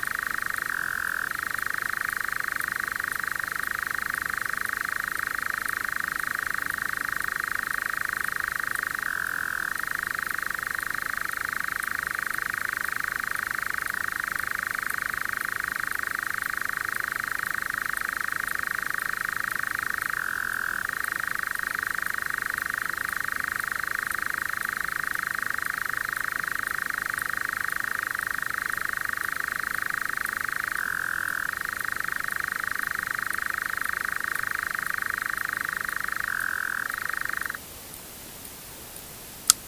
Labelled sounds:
European Nightjar (Caprimulgus europaeus)
- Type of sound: song